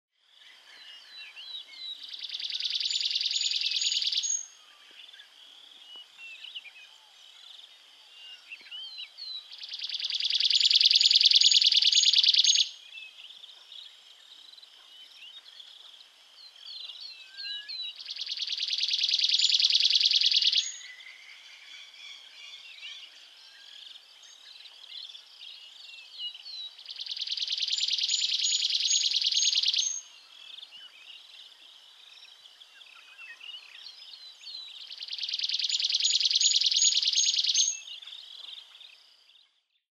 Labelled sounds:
Cinnamon Bracken Warbler (Bradypterus cinnamomeus)
- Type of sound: song
- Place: Plains around Chelinda, Nyika NP, Malawi
- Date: 2017-12-10 17:00